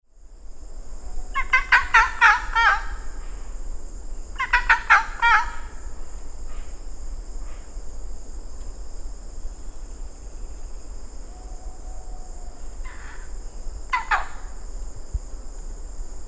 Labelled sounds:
Red-throated Caracara (Ibycter americanus)
- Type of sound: song
- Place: Amazonia Lodge, Alto Madre de Dios, Peru
- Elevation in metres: 550
- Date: 2009-04-13 13:55
- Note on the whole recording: After playback; 3 birds